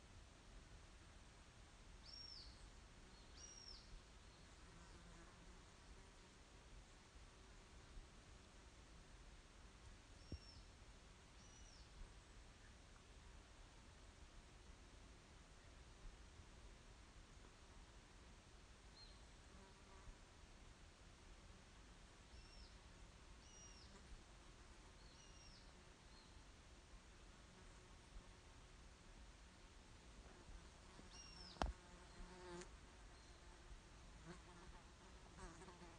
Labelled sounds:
Montagu's Harrier (Circus pygargus)
- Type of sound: call
- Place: Uppsala, Uppsala län, Sweden
- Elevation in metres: 60
- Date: 2020-07-27 19:30